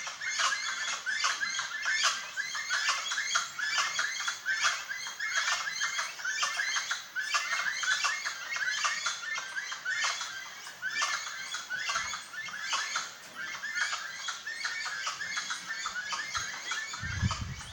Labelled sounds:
Grey-headed Chachalaca (Ortalis cinereiceps)
- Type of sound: alarm call